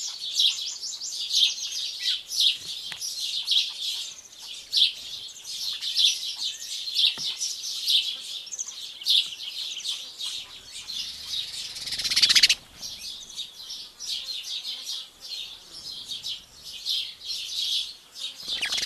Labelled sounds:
House Sparrow (Passer domesticus)